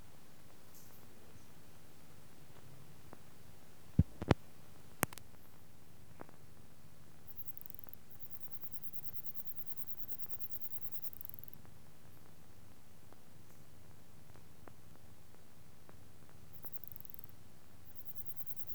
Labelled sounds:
Platycleis affinis
- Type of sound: calling song